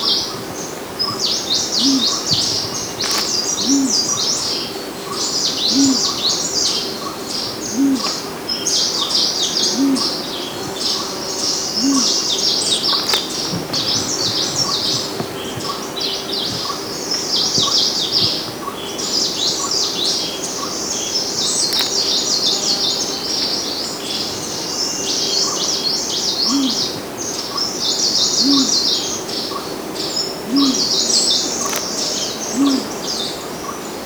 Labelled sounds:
Ashy Wood Pigeon (Columba pulchricollis)
- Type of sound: song
- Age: adult
- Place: Ang Ka Summit Trail, Doi Inthanon National Park, Thailand
- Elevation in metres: 2500
- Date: 2024-02-27 06:30